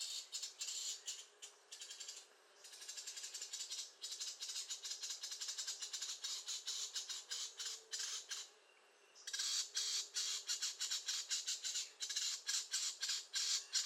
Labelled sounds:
Sinaloa Wren (Thryophilus sinaloa)
- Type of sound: alarm call, call
- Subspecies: sinaloa
- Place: Pichilingue Road, Sinaloa, Mexico
- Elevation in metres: 100
- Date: 2019-04-18 10:25
- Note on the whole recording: seemed like a 'mob' scene, with other birds showing up to mob but not very vocal, but I could not figure out what was being mobbed; starts softly, then gets much louder (better) and changes to more of a rattle with time; 6-8 m up in shade trees over a stream